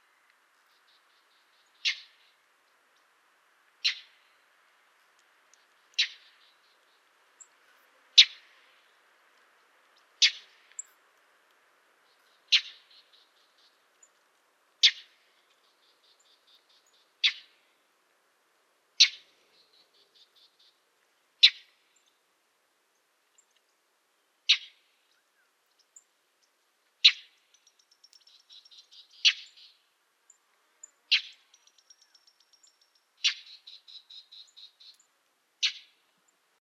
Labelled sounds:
Northern Mockingbird (Mimus polyglottos)
- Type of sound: call